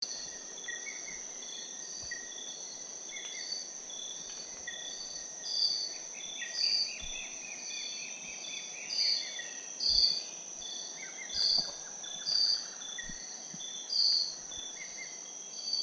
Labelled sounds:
Rufous-margined Antwren (Herpsilochmus rufimarginatus)
- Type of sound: call
- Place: Porto Seguro, Bahia, Brazil
- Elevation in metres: 80
- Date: 2013-10-22 07:00
- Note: FCF01054 - Fonoteca Casa da Floresta